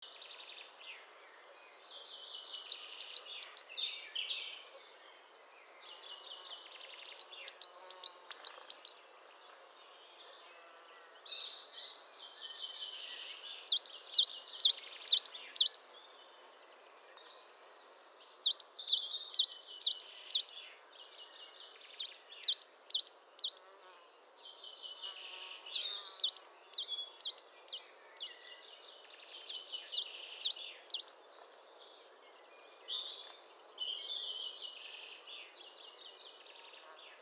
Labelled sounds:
Coal Tit (Periparus ater)
- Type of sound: song
- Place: France Val-Maravel, Drome, Rhone-Alpes, France
- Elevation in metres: 1300
- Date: 2013-06-16 10:00